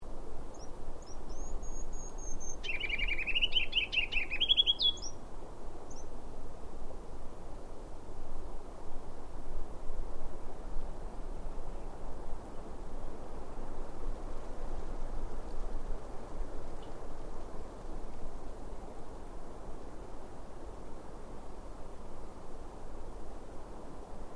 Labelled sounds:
Ruby-crowned Kinglet (Corthylio calendula)
- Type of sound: song
- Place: Wheeler Peak Rd at 3105m, Great Basin NP, White Pine Cty, Nevada, United States
- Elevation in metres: 3105
- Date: 2012-06-15 15:50
- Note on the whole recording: same individual as in XC104952 - tape-luring was used again, but just briefly though